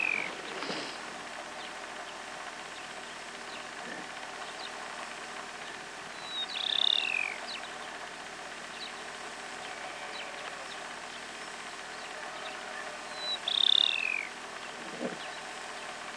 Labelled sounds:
African Rock Pipit (Anthus crenatus)
- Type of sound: song